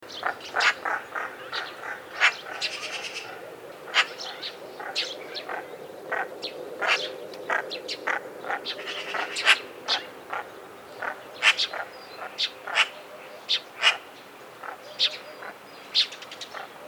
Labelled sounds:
Common Merganser (Mergus merganser)
- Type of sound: flight call
- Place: nr Mongolica Hotel, Songino Khairkhan, Ulaanbaatar, Mongolia
- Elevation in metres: 1200
- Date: 2017-05-24 06:18